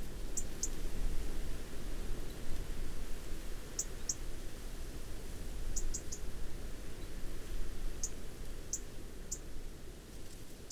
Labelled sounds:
European Robin (Erithacus rubecula)
- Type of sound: call